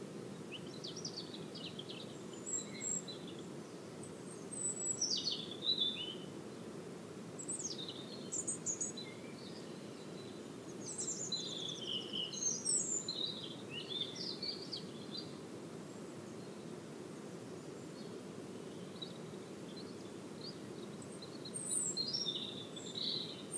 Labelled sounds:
European Robin (Erithacus rubecula)